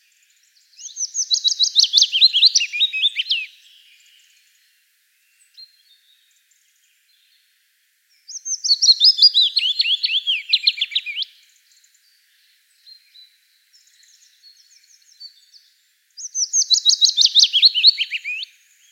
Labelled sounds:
Willow Warbler (Phylloscopus trochilus)
- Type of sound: song